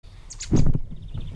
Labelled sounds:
Song Thrush (Turdus philomelos)
- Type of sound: alarm call
- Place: lora del río, sevilla, andalucía, Spain
- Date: 2014-03-15